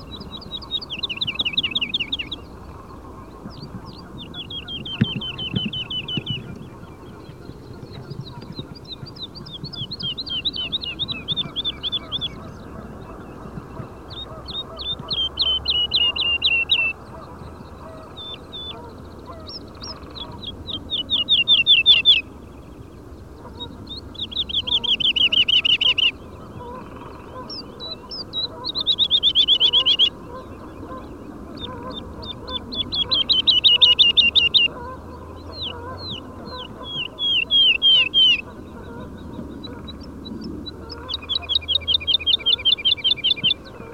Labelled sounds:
Woodlark (Lullula arborea)
- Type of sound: song